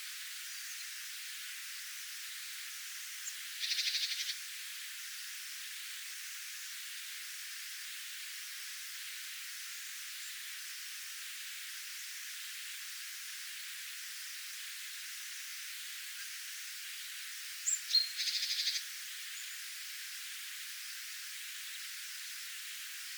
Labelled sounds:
Great Tit (Parus major)
- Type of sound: alarm call